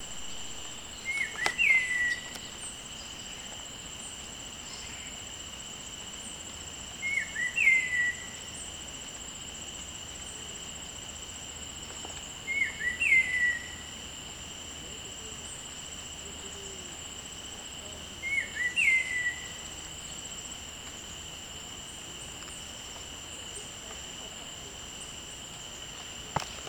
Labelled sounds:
Slate-colored Grosbeak (Saltator grossus)
- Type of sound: song
- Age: adult
- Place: Paragominas, Pará, Brazil
- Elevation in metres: 90
- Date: 2020-02-21 09:30